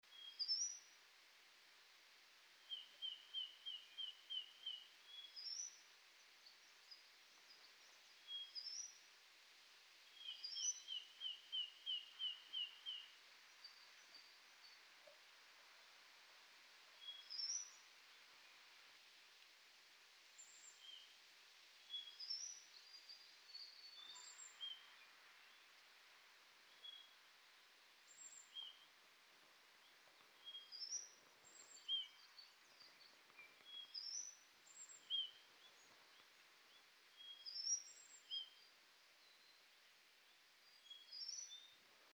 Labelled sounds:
Large-billed Leaf Warbler (Phylloscopus magnirostris)
- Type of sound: call
- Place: Yanzi Ya, Hubei Province Shen Nongjia NR, China
- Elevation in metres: 1900
- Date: 2023-05-12 11:34